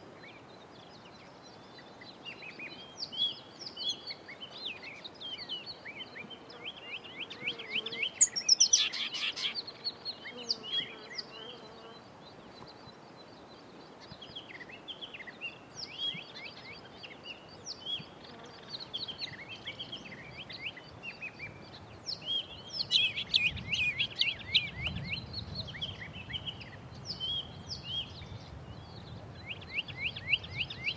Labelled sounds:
Grey Tit (Melaniparus afer)
- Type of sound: song